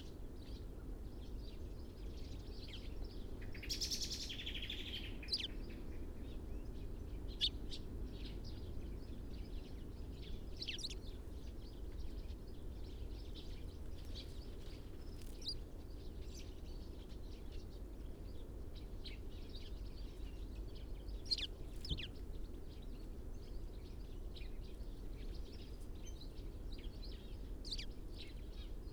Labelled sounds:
Eurasian Tree Sparrow (Passer montanus)